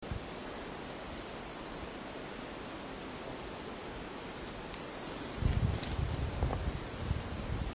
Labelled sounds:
Santa Marta Mountain Tanager (Anisognathus melanogenys)
- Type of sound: call
- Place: RNA El Dorado, Sierra de Santa Marta, Magdalena, Colombia
- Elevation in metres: 2600
- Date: 2006-09-04 9:41